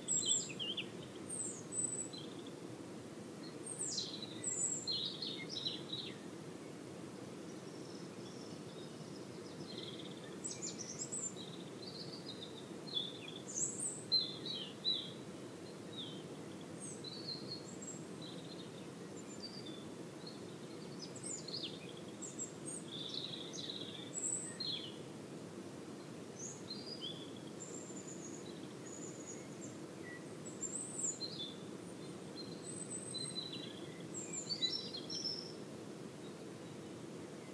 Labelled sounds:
European Robin (Erithacus rubecula)